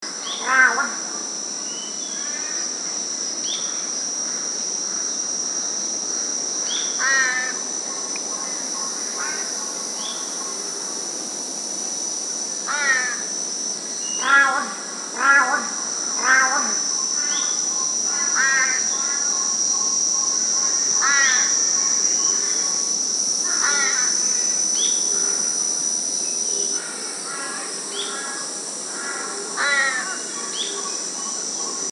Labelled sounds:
Large-billed Crow (Corvus macrorhynchos)
- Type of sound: call
- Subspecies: connectens
- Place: Ishigaki, Okinawa Prefecture, Japan
- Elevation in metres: 90
- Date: 2013-06-12 09:11
- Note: The Large-billed Crows on Ishigaki are supposedly different to others treated within subsp connectens, though the differences, if any, appear to be minor (or at least not obvious)